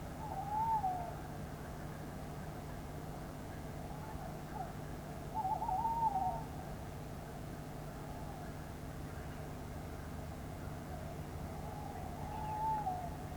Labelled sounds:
Tawny Owl (Strix aluco)
- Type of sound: nocturnal flight call
- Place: Arrondissement de Lisieux (near Petiville), Calvados, Normandie, France
- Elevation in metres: 20
- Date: 2023-05-02 02:00